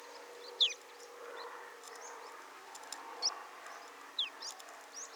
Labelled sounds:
Lapland Longspur (Calcarius lapponicus)
- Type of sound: call, flight call, squeaky modulated call
- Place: Marck, Pas-de-Calais, Hauts-de-France, France
- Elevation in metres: 0
- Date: 2020-10-03 15:00